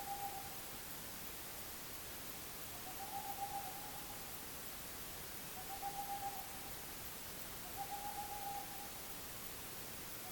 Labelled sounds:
Boreal Owl (Aegolius funereus)